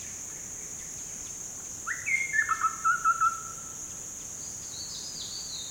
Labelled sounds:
Yellow-throated Nicator (Nicator vireo)
- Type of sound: song
- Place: Semuliki Forest NP, Uganda
- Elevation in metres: 700
- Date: 2023-07-04 11:00